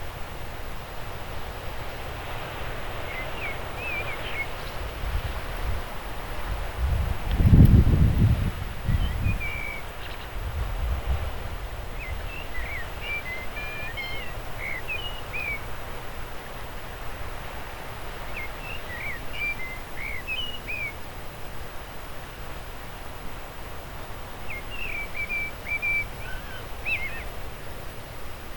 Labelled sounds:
Common Blackbird (Turdus merula)
- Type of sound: song